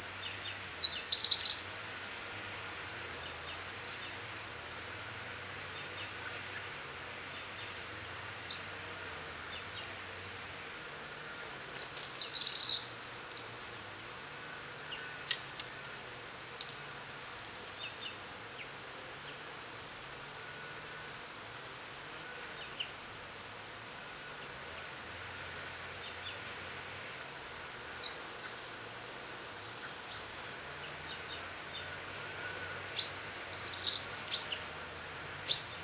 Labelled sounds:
Corn Bunting (Emberiza calandra)
- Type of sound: song
- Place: Santiago (near Tavira), Tavira, Faro, Portugal
- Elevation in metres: 10
- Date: 2019-12-13 09:55
- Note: It could be the "Emberiza calandra"? Recorder: Zoom H1n. Windscreen: Zoom WSU-1 Editing: Audacity (High-pass filter 2000Hz/6dB, sound normalized to -3dB)